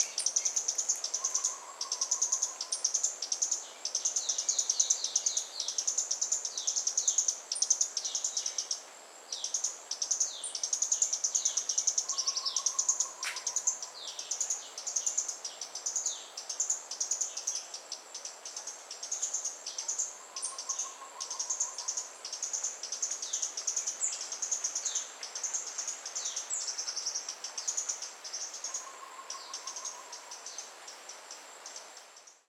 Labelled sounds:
Fire-breasted Flowerpecker (Dicaeum ignipectus)
- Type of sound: call
- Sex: male
- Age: adult
- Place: Kirirom National Park (near Traeng Trayueng), Phnom Sruoch, Kampong Speu Province, Cambodia
- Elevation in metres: 650
- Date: 2023-09-17 10:30